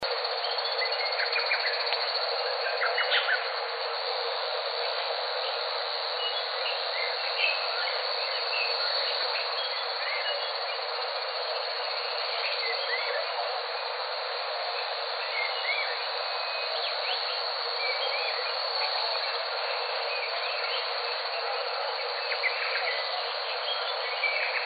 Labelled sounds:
Lesser Cuckoo (Cuculus poliocephalus)
- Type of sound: song
- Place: Hong Kong, Kadoorie Farm and Botanic Garden, Tai Po District, New Territories, China
- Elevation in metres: 500
- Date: 2016-05-22 14:30